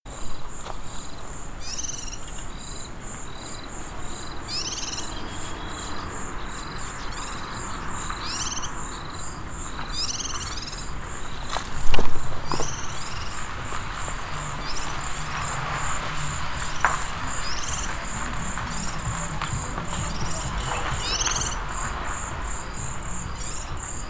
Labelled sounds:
Southern Yellow White-eye (Zosterops anderssoni)
- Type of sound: call
- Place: Kitwe, Copperbelt, Zambia
- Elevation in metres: 1200
- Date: 2013-10-30 18:00